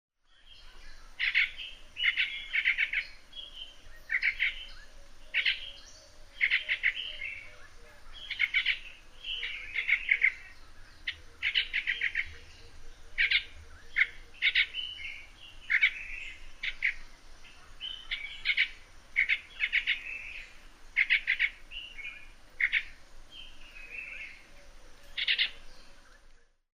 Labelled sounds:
White-throated Greenbul (Phyllastrephus albigularis)
- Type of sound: call
- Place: Ebekawopa (Abrafo)--"stingless bee center" forest patch, Ghana
- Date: 2022-03-23 09:00